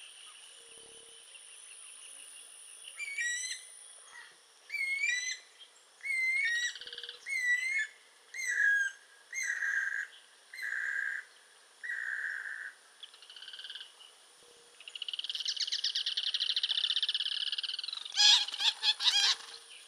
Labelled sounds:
Guira Cuckoo (Guira guira)